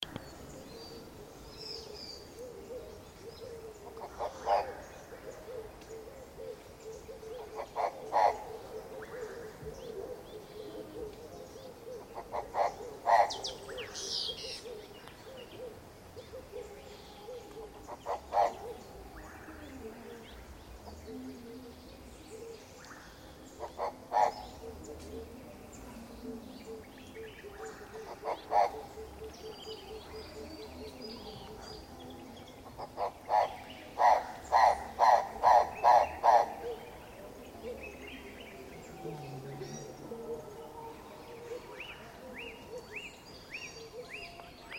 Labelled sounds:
Hartlaub's Turaco (Tauraco hartlaubi)
- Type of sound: call, song
- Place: Thigiri Forest, Nairobi, Kenya
- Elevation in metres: 1700
- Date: 2013-02-10 17:30
- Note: Same individual bird as in previous recording XC122256